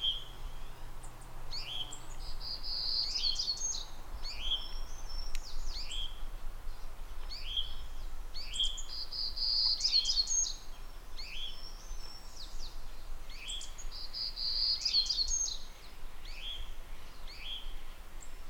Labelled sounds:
Townsend's Warbler (Setophaga townsendi)
- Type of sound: Recorded on a Marantz PMD661 recorder using a Sennheiser ME66 microphone. playback-used:no